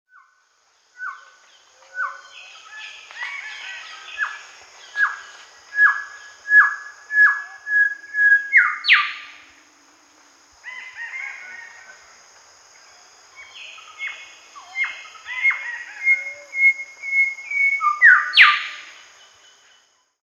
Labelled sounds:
Black-chinned Whistler (Pachycephala mentalis)
- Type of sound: song
- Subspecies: mentalis
- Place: Sidangoli, Halmahera, Indonesia
- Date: 1999-09-18